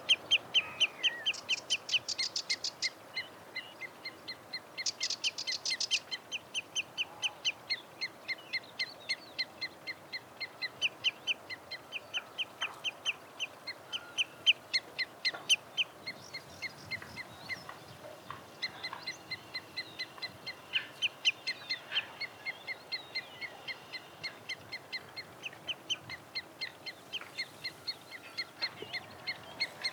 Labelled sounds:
Common Redshank (Tringa totanus)
- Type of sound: call